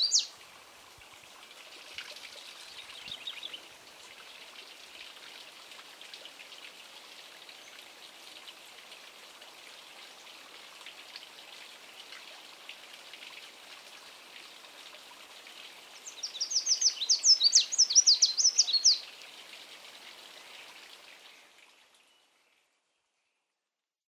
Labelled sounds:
Red-faced Warbler (Cardellina rubrifrons)
- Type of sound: song